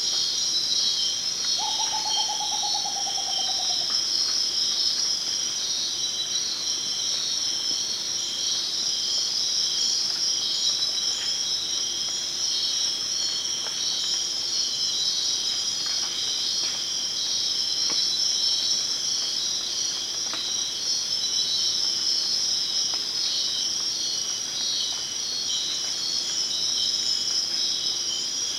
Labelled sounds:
Rufous Potoo (Nyctibius bracteatus)
- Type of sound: song